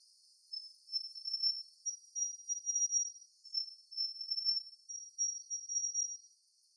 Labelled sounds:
Spotted Elachura (Elachura formosa)
- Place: Changsha, Hunan, China
- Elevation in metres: 800
- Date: 2022-07-02 12:30
- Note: 长沙市第一笔记录